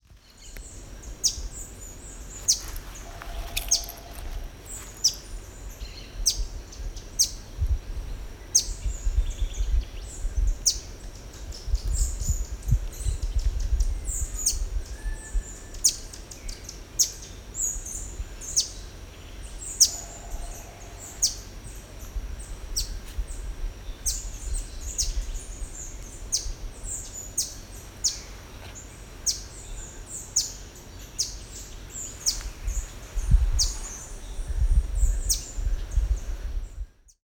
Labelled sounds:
Green Honeycreeper (Chlorophanes spiza)
- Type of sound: call
- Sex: female
- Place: Arena Observatory Lodge, San Ramón, Alajuela Province, Costa Rica
- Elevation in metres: 750
- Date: 2021-11-20 6:15
- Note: Bird foraging in purple flowering bushes near a building